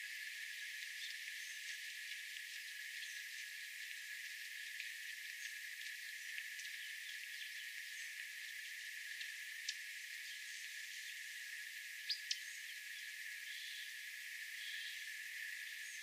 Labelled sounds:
European Pied Flycatcher (Ficedula hypoleuca)
- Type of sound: call